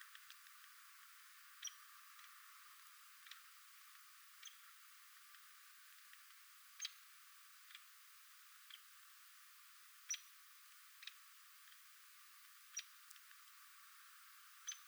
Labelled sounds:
Hairy Woodpecker (Leuconotopicus villosus)
- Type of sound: call